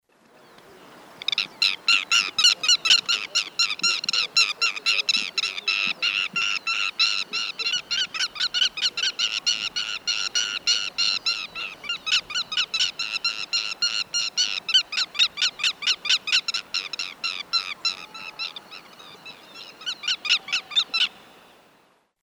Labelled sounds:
Andean Lapwing (Vanellus resplendens)
- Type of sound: call, calls in display flight
- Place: Chimborazo: Volcán Chimborazo, Ecuador
- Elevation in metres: 3500